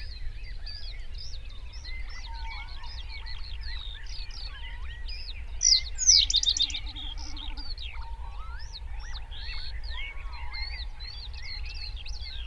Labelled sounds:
Common Reed Bunting (Emberiza schoeniclus)
- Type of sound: song